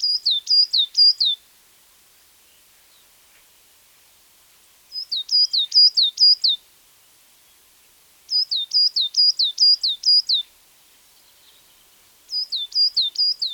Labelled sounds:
Coal Tit (Periparus ater)
- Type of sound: song